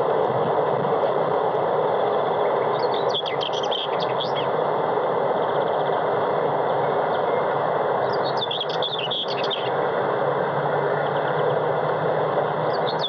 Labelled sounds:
Common Whitethroat (Curruca communis)
- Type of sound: song